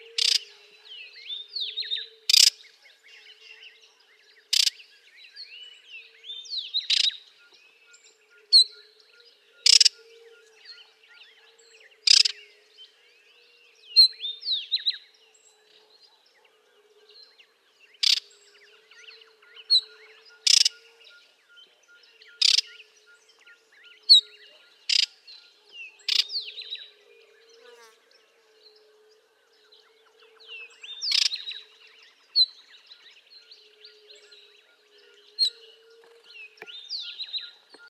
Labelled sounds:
Streak-backed Oriole (Icterus pustulatus)